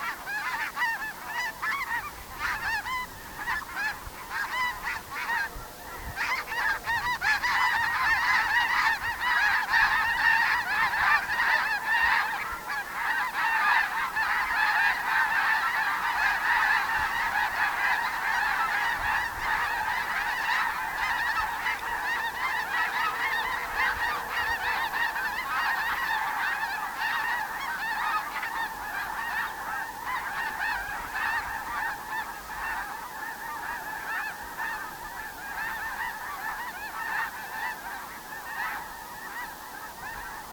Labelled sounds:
Snow Goose (Anser caerulescens)
- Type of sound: call